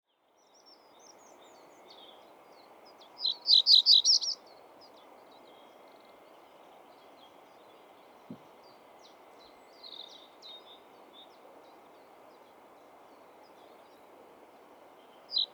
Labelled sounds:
Common Reed Bunting (Emberiza schoeniclus)
- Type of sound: song
- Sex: male
- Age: adult
- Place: King's Lynn and West Norfolk District, Norfolk, England, United Kingdom
- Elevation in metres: 0
- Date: 2023-04-05 08:30